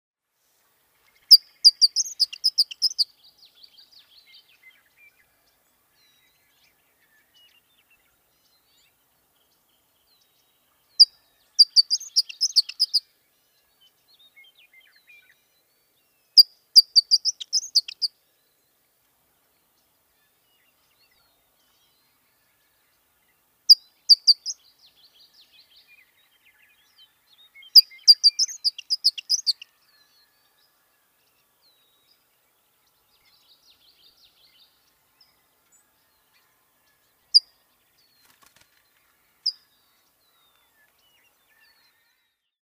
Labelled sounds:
California Towhee (Melozone crissalis)
- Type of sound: song
- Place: Proctor Valley Rd, San Diego County, California, United States
- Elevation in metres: 170
- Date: 2020-03-28 07:06
- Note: complex song